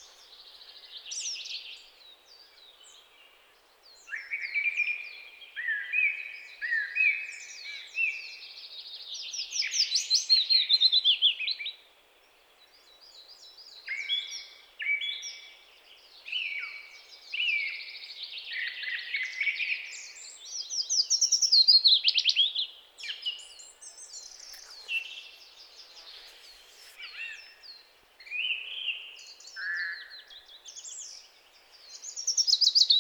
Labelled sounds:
Willow Warbler (Phylloscopus trochilus)
- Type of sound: song